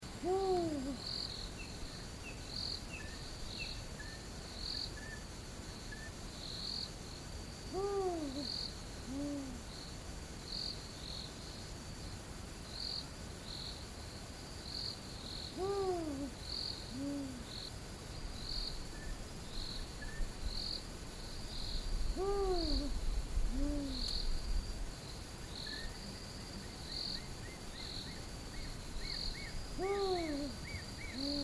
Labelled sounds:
Spotted Eagle-Owl (Bubo africanus)
- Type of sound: call
- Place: Hoedspruit, South Africa
- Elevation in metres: 550
- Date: 2017-09-03 22:30